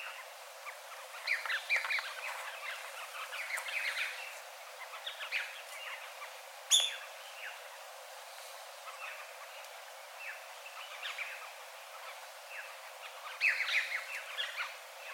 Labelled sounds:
Masked Laughingthrush (Pterorhinus perspicillatus)